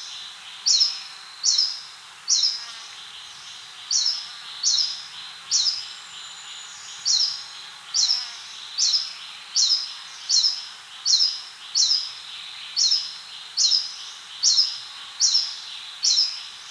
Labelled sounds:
Hume's Leaf Warbler (Phylloscopus humei)
- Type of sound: call